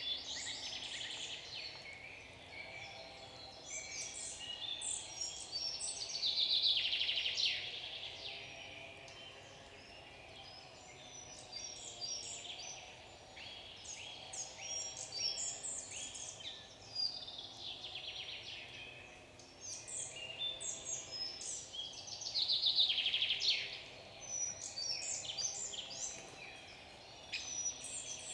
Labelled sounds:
Common Chaffinch (Fringilla coelebs)
- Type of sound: song